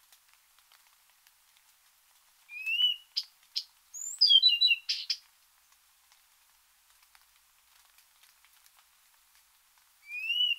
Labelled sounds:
Blyth's Reed Warbler (Acrocephalus dumetorum)